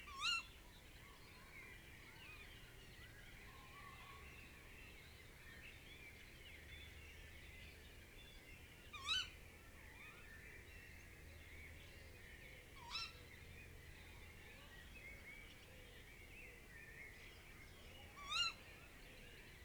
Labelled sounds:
Little Owl (Athene noctua)